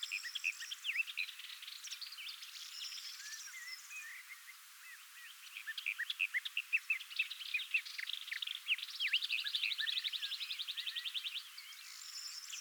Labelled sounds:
Eastern Orphean Warbler (Curruca crassirostris)
- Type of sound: song